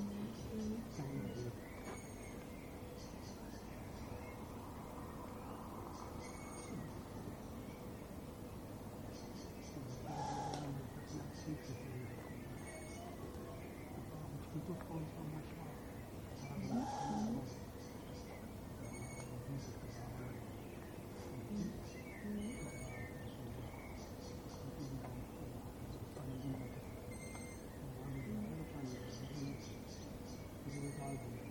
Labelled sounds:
Long-eared Owl (Asio otus)